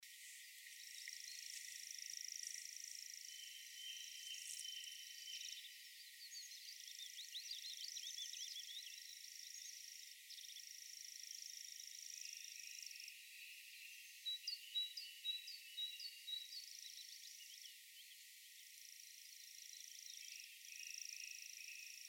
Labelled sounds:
Common Grasshopper Warbler (Locustella naevia)
- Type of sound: song
- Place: Haspelmoor, Oberbayern, Bayern, Germany
- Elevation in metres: 550
- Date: 2017-05-06 10:30
- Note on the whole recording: Editing: High-pass filter, cutoff frequency 2kHz, some amplification. Equipment: Olympus WS-822 digital recorder with Audio-technica ATR 6550 shotgun